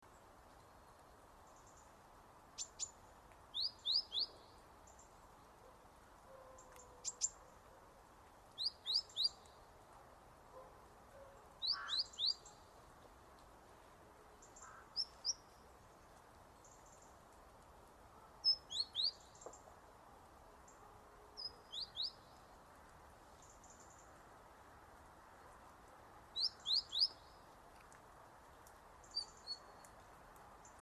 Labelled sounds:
Great Tit (Parus major)
- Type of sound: call
- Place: Neuenheimer Feld, Rhein-Neckar-Kreis (near Heidelberg), Karlsruhe, Baden-Württemberg, Germany
- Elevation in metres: 110
- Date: 2018-12-31 13:00